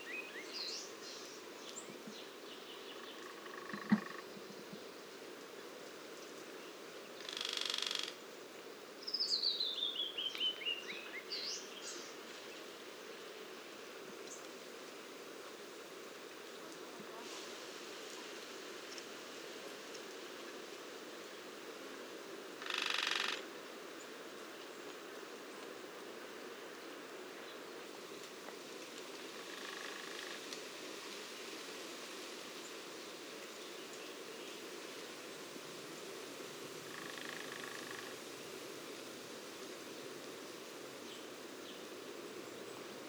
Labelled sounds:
Ladder-backed Woodpecker (Dryobates scalaris)
- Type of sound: drumming